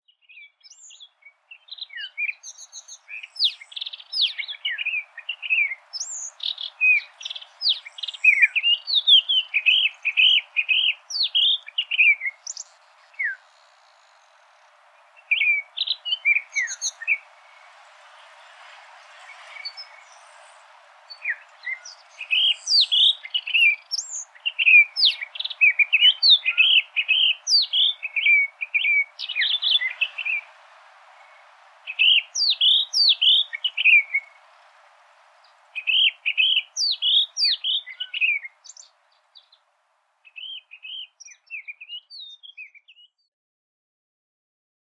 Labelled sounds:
White-throated Robin-Chat (Cossypha humeralis)
- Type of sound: song
- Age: adult
- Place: JB Marks Local Municipality (near Buffelsvallei), Southern DC, North West, South Africa
- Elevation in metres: 1400
- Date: 2021-11-28 16:30
- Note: Calling acacia thornveld. Some wind noise reduced